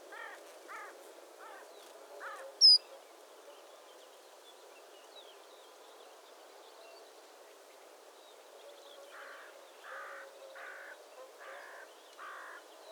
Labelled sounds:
Coal Tit (Periparus ater)